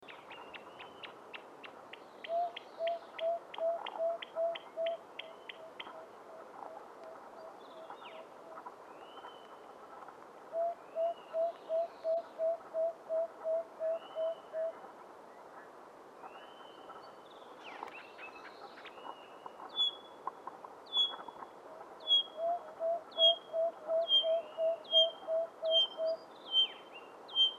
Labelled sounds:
Acacia Pied Barbet (Tricholaema leucomelas)
- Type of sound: song
- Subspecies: centralis
- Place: R358 North of Pofadder, South Africa
- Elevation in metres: 700
- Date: 2019-10-26 06:01